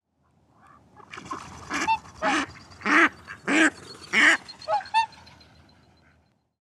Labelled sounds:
Mallard (Anas platyrhynchos)
- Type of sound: flight call
- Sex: female, male
- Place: Bådahällan, Umeå Municipality, Västerbotten County, Sweden
- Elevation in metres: 0
- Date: 2023-04-12 06:30